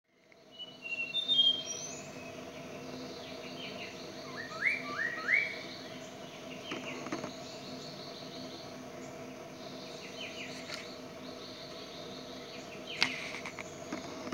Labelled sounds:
White-tailed Robin (Myiomela leucura)
- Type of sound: song
- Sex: male
- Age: adult
- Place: Raub District (near Fraser's Hill), Pahang, Malaysia
- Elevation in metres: 1300
- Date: 2022-05-03 08:30